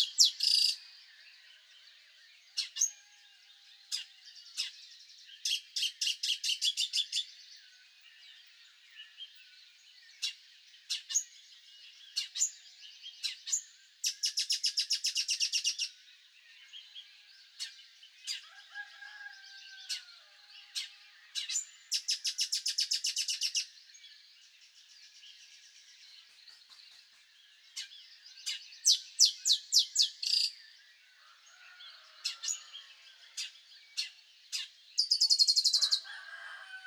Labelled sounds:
White-throated Towhee (Melozone albicollis)
- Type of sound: song